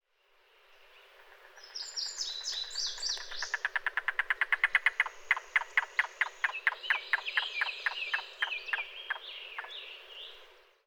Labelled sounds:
Yellow-billed Cuckoo (Coccyzus americanus)
- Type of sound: song
- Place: Sewanee, Franklin County, Tennessee, United States
- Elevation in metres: 580
- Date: 2007-05-08 06:35